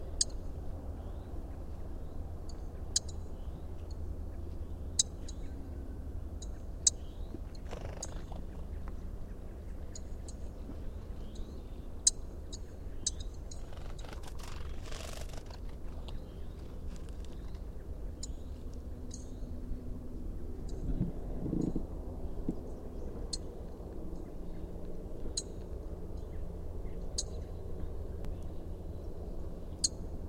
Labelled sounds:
Striped Sparrow (Oriturus superciliosus)
- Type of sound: call
- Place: Mexico, Distrito Federal, LA Cima
- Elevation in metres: 3300
- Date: 2015-12-17 08:00
- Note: the bird you see it's the one you heard